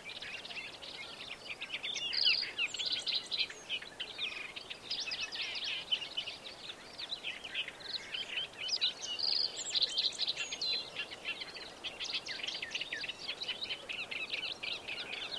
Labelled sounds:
Thick-billed Warbler (Arundinax aedon)
- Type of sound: song